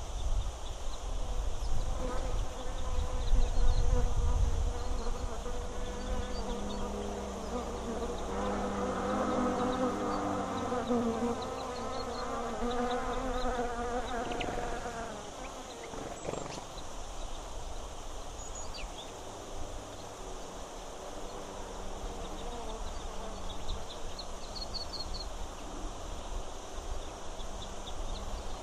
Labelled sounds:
Red Crossbill (Loxia curvirostra)